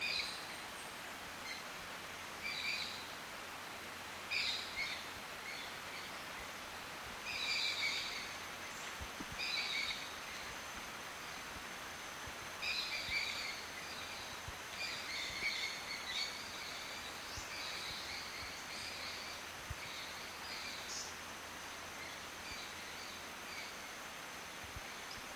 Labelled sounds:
Maroon-tailed Parakeet (Pyrrhura melanura)
- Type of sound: song
- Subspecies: pacifica
- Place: Barbacoas, RN El Pangan, Narino, Colombia
- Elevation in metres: 1000
- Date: 2004-08-17